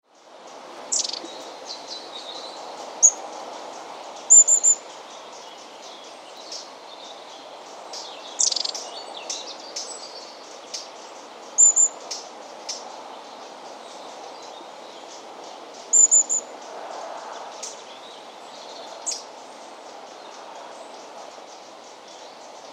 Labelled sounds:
Long-tailed Tit (Aegithalos caudatus)
- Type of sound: call, anxiety and conversational calls
- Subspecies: taiti
- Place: A Aguieira, Porto do Son, Galicia, Spain
- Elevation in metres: 0
- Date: 2022-03-28 16:30